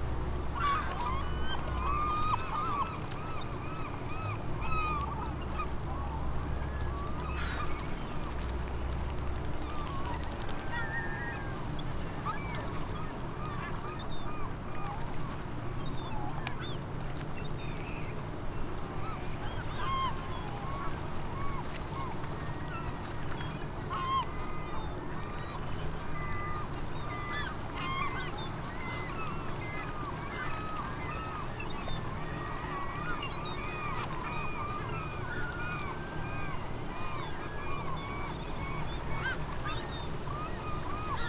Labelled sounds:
Glaucous-winged Gull (Larus glaucescens)
- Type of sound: call